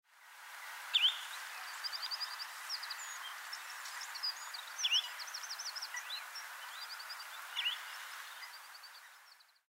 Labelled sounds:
Spotted Redshank (Tringa erythropus)
- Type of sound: flight call
- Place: Netherlands p11b, Meijendel, Wassenaar, ZH, Netherlands
- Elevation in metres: 4
- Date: 2012-03-15 08:00